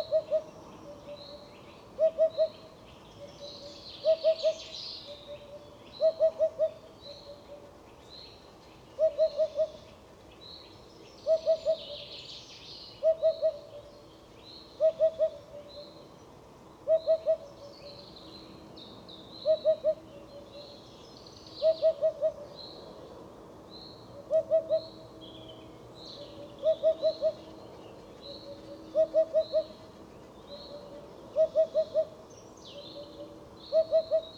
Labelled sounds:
Eurasian Hoopoe (Upupa epops)
- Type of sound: song